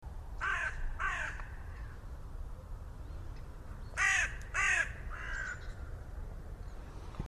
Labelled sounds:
Carrion Crow (Corvus corone)
- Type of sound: call
- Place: Neuenheimer Feld, Rhein-Neckar-Kreis (near Heidelberg), Karlsruhe, Baden-Württemberg, Germany
- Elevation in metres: 110
- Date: 2018-12-26 10:59